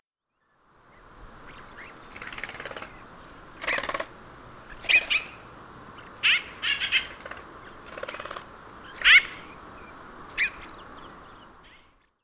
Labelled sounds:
White-winged Grosbeak (Mycerobas carnipes)
- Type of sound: call, flight call
- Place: Rasuwa (near Chandanbari), Bagmati, Central Region, Nepal
- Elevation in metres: 2100
- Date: 2013-03-15 08:00